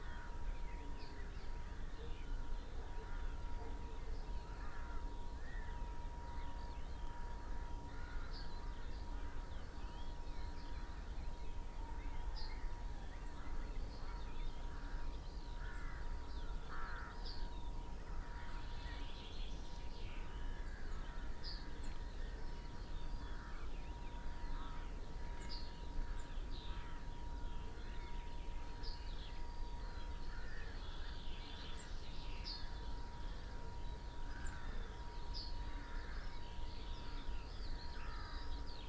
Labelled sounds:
Carrion Crow (Corvus corone)